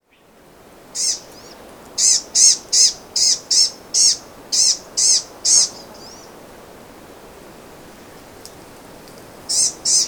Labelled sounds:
Blue-grey Gnatcatcher (Polioptila caerulea)
- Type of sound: call
- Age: adult
- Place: Big Bend National Park, Brewster County, Texas, United States
- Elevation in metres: 1600
- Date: 2022-05-03 09:00
- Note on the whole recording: Filtered at 100 Hz. Recorded made near Chisos Basin among trees in a creek. Bird on low branches